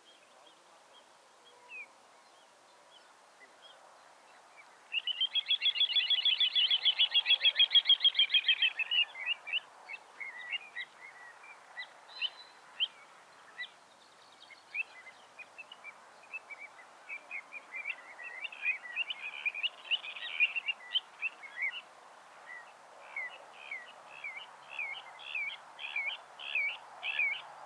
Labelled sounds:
Little Ringed Plover (Charadrius dubius)